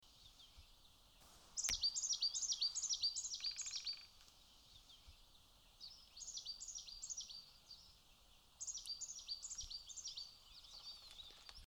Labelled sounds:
African Blue Tit (Cyanistes teneriffae)
- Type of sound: song
- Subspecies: hedwigae
- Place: Comarca Centro (near Tejeda), Las Palmas, Canarias, Spain
- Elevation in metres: 900
- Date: 2017-02-17 07:30